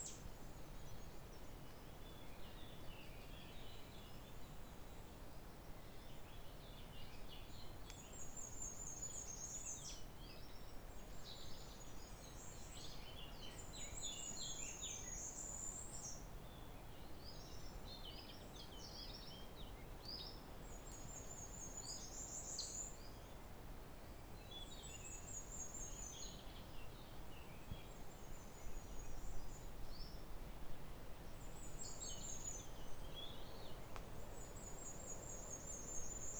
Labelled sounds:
Goldcrest (Regulus regulus)
- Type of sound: song